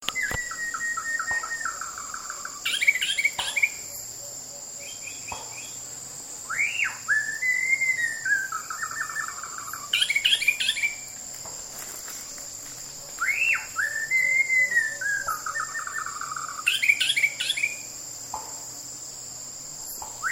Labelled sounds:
White-browed Shama (Copsychus luzoniensis)
- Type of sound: song
- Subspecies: luzoniensis
- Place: Cagayan Province Northern Luzon, Philippines
- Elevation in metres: 280
- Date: 2013-03-02 11:30